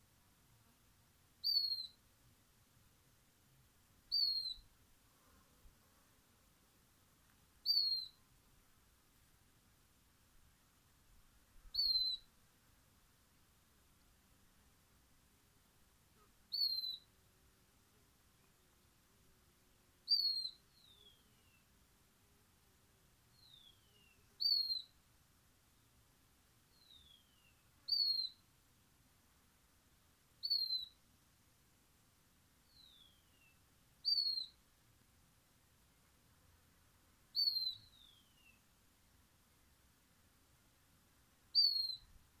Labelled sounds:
Northern Beardless Tyrannulet (Camptostoma imberbe)
- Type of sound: call